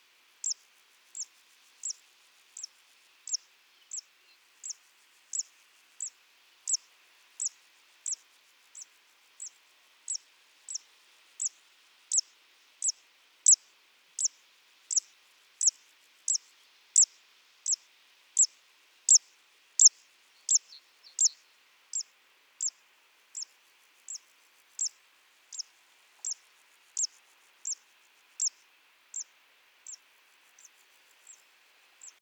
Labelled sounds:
Zitting Cisticola (Cisticola juncidis)
- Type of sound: song